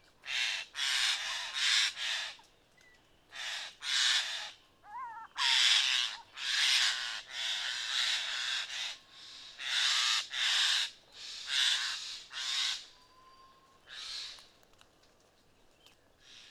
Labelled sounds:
Black-headed Jay (Garrulus lanceolatus)